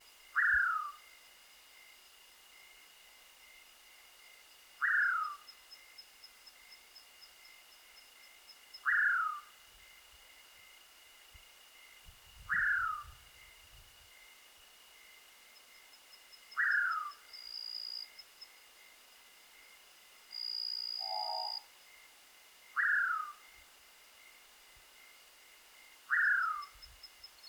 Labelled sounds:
Ocellated Poorwill (Nyctiphrynus ocellatus)
- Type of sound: song
- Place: Serra Negra, São Paulo, Brazil
- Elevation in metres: 1000
- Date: 2018-08-25 22:00